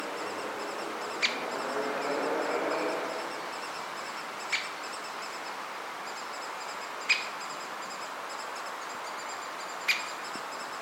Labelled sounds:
Great Spotted Woodpecker (Dendrocopos major)
- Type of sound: begging call, call
- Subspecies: anglicus
- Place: Crow Park, Whitehaven, Cumbria, England, United Kingdom
- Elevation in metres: 40
- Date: 2019-05-05 18:12
- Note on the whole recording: Calls from a reasonably close adult Great Spotted Woodpecker, an unseen more distant adult and the incessant begging calls from unfledged chicks still within the nest cavity. High pass filter applied below 1kHz, but still some background traffic noise